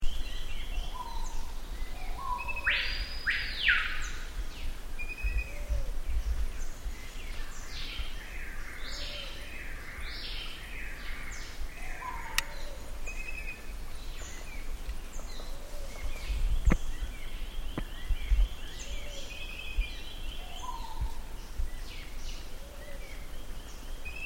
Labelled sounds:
'Maranhao-Piaui' Pygmy Tyrant (Myiornis sp)
- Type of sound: song
- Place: Paragominas, PA, Brazil, Bacia 369
- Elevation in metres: 130
- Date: 2010-11-08 07:30